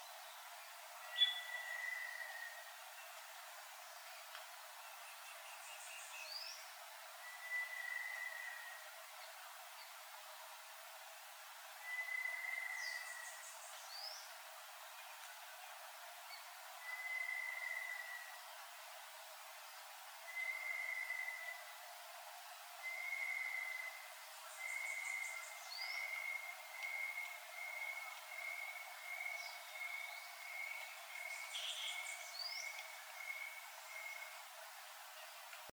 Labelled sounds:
Little Tinamou (Crypturellus soui)
- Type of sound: song